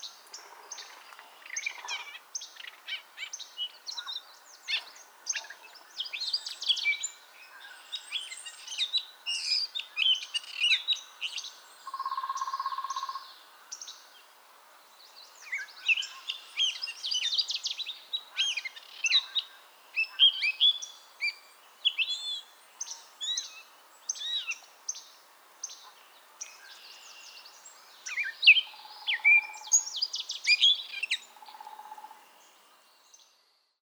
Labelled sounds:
Grey Catbird (Dumetella carolinensis)
- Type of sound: song